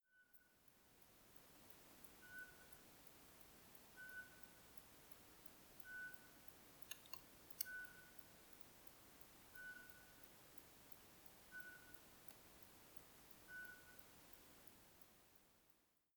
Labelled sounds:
Eurasian Pygmy Owl (Glaucidium passerinum)
- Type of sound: song
- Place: Gmina Dubeninki (near Czarnowo Średnie), gołdapski, Warmińsko-Mazurskie, Poland
- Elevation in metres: 190
- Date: 2021-01-06 07:00
- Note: Temperate mixed forest. Autonomous recoder (AudioMoth)